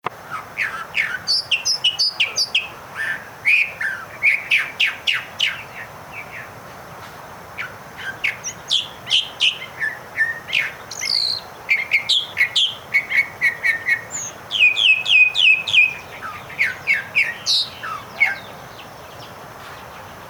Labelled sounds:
Long-tailed Mockingbird (Mimus longicaudatus)
- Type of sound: song
- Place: Ayampe River Delta, Manabí, Ecuador
- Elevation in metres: 0
- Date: 2017-11-30 07:00
- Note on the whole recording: Singing from a wire about 25ft from me, another individual singing in the background